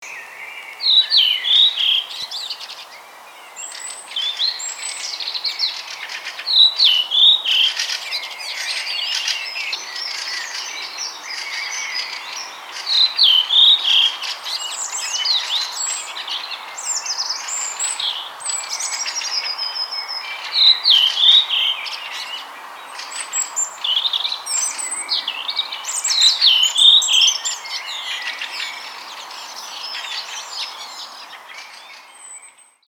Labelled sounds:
Redwing (Turdus iliacus)
- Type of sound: flight call, song
- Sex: male
- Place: Heikkilä, Kirkkonummi, Uusimaa, Finland
- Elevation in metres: 20
- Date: 2016-04-11 20:24